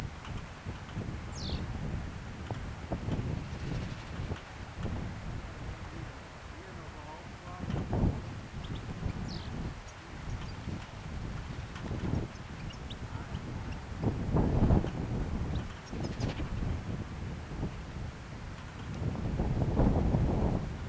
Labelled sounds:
Common House Martin (Delichon urbicum)
- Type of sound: call, flight call, wing sound
- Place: Schlappinerjoch, Gargellen, Bez. Bludenz, Vorarlberg, Austria
- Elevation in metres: 2200
- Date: 2021-09-26 10:00
- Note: "DayMig", mountain pass, 2200m